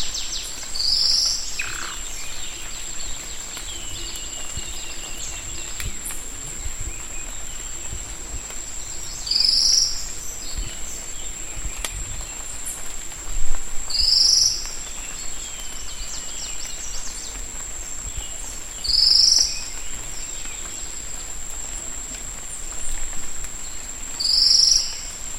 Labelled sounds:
Bay Wren (Cantorchilus nigricapillus)